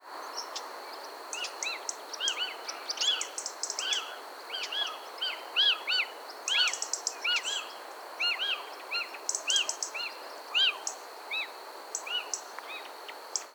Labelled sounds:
Little Owl (Athene noctua)
- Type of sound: Duet, call
- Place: Cabanas de Tavira (near Tavira), Tavira, Faro, Portugal
- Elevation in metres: 0
- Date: 2020-01-15 17:40